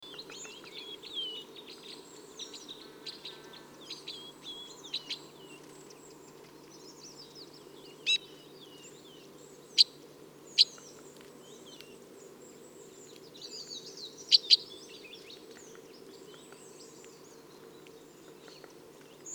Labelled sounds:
Two-barred Crossbill (Loxia leucoptera)
- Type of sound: call
- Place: Almö, Almnäs Hjo Västergötland, Sweden
- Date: 2011-08-13 07:20